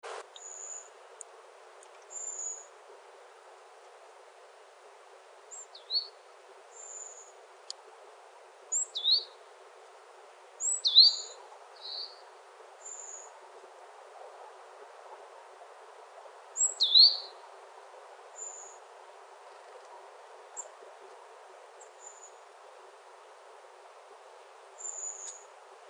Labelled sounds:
Great Tit (Parus major)
- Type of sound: call
- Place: East of AWO-Wohnheim, Haunstetten Ost - & here Augsburger Stadtwald, Germany
- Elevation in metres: 500
- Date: 2018-01-11 09:30